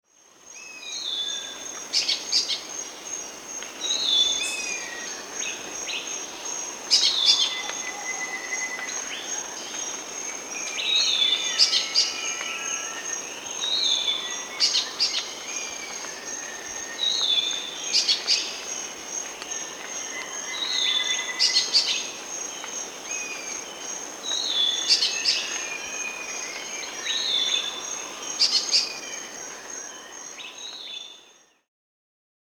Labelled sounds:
Little Spiderhunter (Arachnothera longirostra)
- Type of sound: call
- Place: Malaysia Danum Valley, Sabah, Borneo, Malaysia
- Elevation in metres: 240